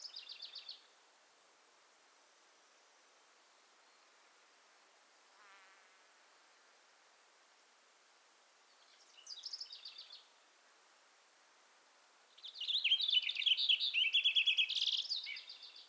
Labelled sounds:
Cassin's Finch (Haemorhous cassinii)